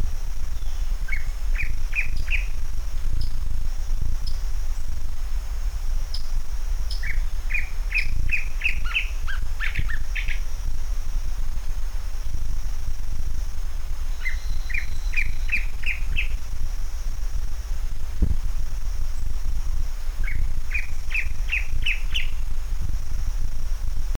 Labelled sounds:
Black Antbird (Cercomacroides serva)
- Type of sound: song